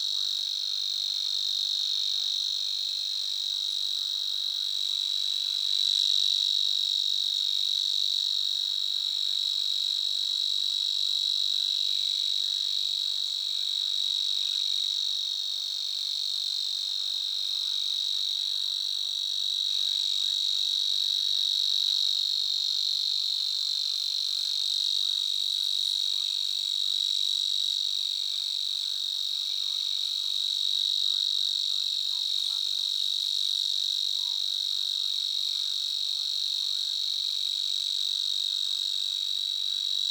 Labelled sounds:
Savi's Warbler (Locustella luscinioides)
- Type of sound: song